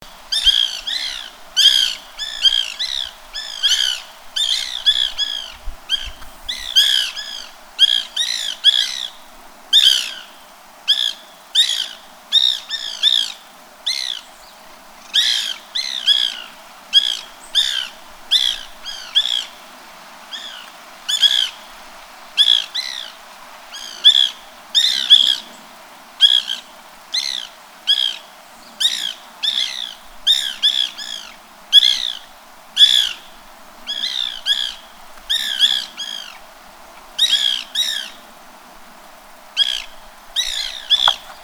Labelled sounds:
White Woodpecker (Melanerpes candidus)
- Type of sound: call
- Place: Mucuri, Bahia, Brazil
- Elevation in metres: 40
- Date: 2017-04-19 09:00
- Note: FCF2057 - Fonoteca Casa da Floresta